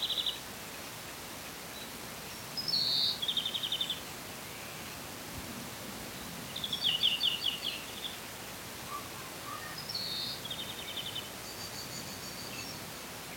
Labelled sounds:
European Greenfinch (Chloris chloris)
- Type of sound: song